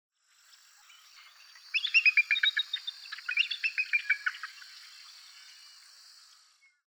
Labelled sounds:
Bald Eagle (Haliaeetus leucocephalus)
- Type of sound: call
- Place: Orlando Wetlands, Christmas, Orange County, Florida, United States
- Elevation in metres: 0
- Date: 2013-11-10 09:03
- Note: one bird from adult pair perched close together in tree over marsh